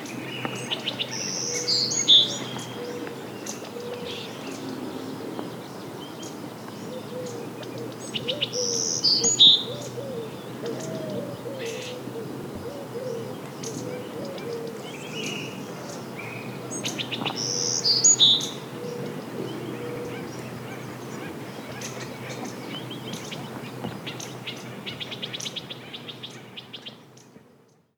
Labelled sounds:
Bewick's Wren (Thryomanes bewickii)